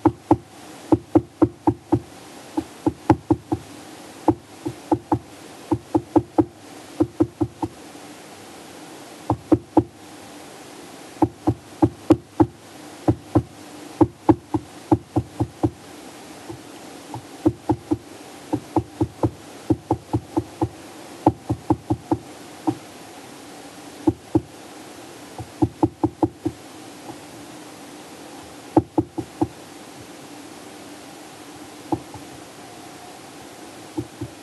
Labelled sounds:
Black Woodpecker (Dryocopus martius)
- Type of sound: drumming